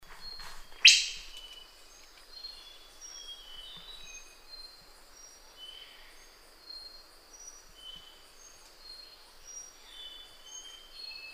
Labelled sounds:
Lesser Melampitta (Melampitta lugubris)
- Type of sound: call
- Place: Garden House, Arfak Mountains, Papua, Indonesia
- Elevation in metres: 1800
- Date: 2009-07-14 15:00